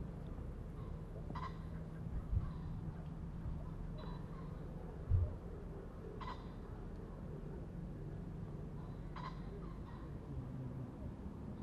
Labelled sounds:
Common Pheasant (Phasianus colchicus)
- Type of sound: call
- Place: Veselyanka, Zaporiz'kyi district, Zaporizhia Oblast, Ukraine
- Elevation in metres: 40
- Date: 2023-10-21 18:00